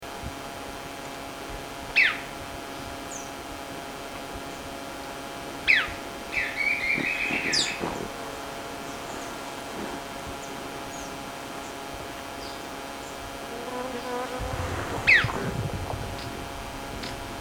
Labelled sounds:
Black-capped Piprites (Piprites pileata)
- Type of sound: call, song
- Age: adult
- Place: Campos do Jordão, São Paulo, Brazil
- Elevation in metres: 1900
- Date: 2020-05-28 14:00